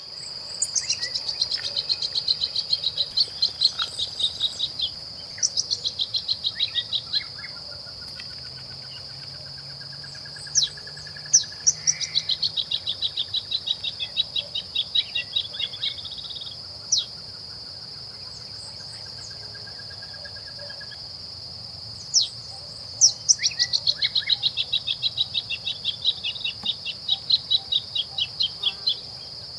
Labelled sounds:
Southern Yellowthroat (Geothlypis velata)
- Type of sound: song
- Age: adult
- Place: Santa Rita do Novo Destino, Goiás, Chácara Jayrson, Brazil
- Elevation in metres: 500
- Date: 2020-06-23 17:08